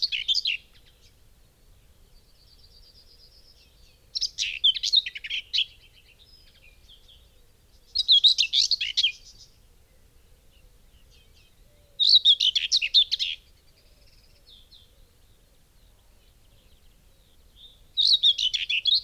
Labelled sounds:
Common Whitethroat (Curruca communis)